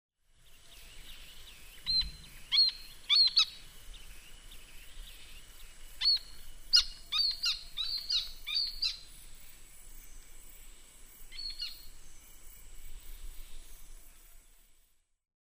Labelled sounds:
Blue-moustached Bee-eater (Merops mentalis)